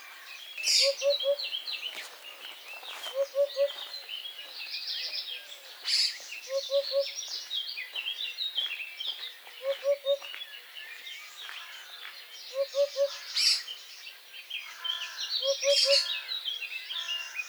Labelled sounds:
Eurasian Hoopoe (Upupa epops)